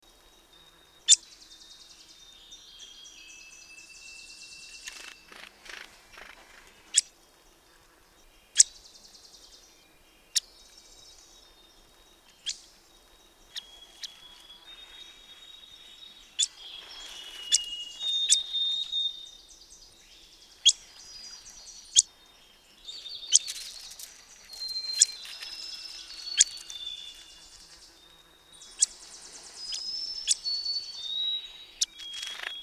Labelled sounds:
Connecticut Warbler (Oporornis agilis)
- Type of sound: call
- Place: Pink Mountain Road, British Columbia, Canada
- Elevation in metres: 1000
- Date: 2014-06-01 07:30
- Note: calls in response to playback from the same bird as in XC181814. While calling the bird was moving on or near the ground